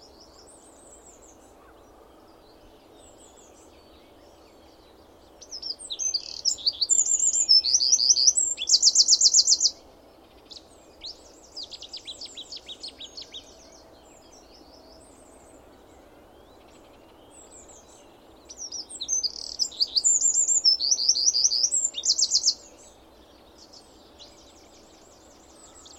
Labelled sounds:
Eurasian Wren (Troglodytes troglodytes)
- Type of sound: song